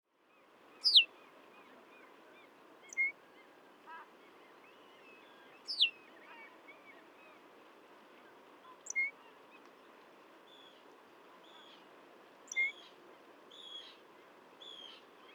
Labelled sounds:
Lapland Longspur (Calcarius lapponicus)
- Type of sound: call, song
- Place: Nome, Nome Census Area, Alaska, United States
- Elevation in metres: 0
- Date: 2017-06-08 07:25